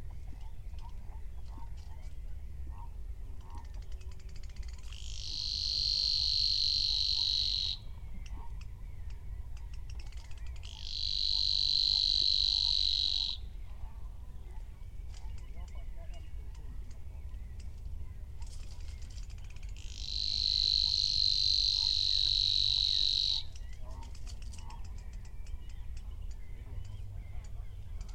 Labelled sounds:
Savi's Warbler (Locustella luscinioides)
- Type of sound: song